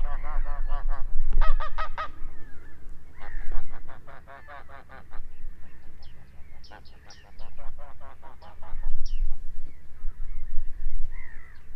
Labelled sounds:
Greylag Goose (Anser anser)